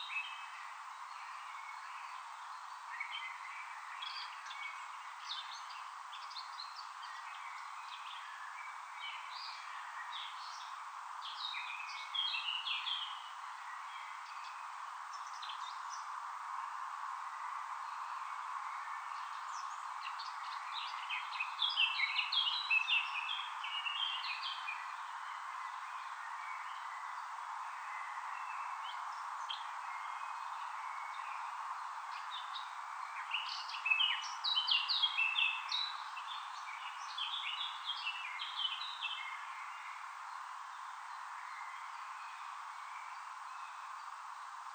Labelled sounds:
Eurasian Blackcap (Sylvia atricapilla)
- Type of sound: song